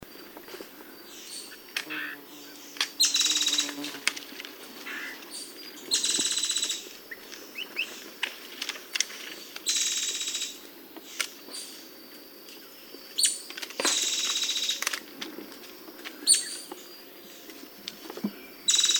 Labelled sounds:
Ferruginous Antbird (Drymophila ferruginea)
- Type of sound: call
- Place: Parque do Zizo, Sao Paulo state, Brazil
- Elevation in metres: 700
- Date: 2006-05-04 15:03
- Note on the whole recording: Humid forest - in bamboo